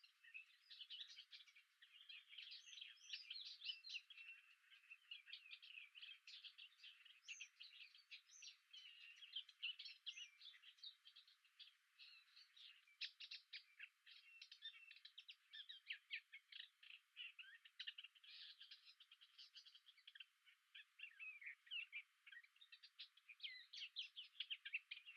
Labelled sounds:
Thick-billed Warbler (Arundinax aedon)
- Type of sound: subsong